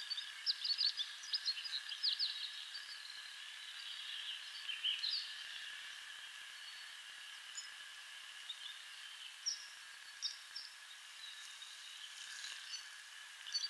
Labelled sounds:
Lawrence's Goldfinch (Spinus lawrencei)